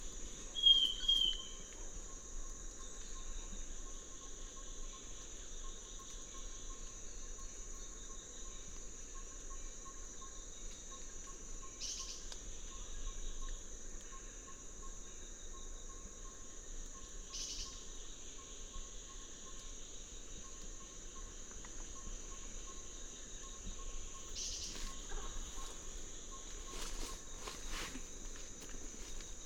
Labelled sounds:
Green Hylia (Hylia prasina)
- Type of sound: song
- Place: Kibale, Kamwenge, Western Region, Uganda
- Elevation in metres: 1300
- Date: 2020-03-11 08:00